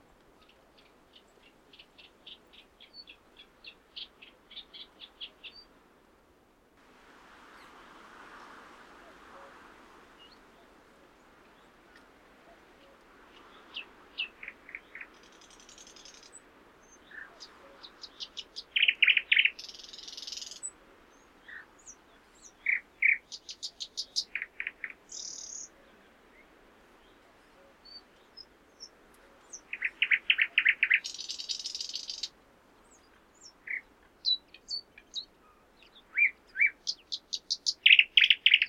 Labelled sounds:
Thrush Nightingale (Luscinia luscinia)
- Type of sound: song